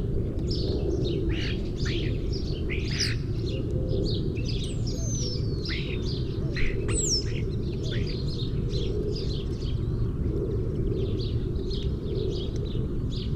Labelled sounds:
Common Starling (Sturnus vulgaris)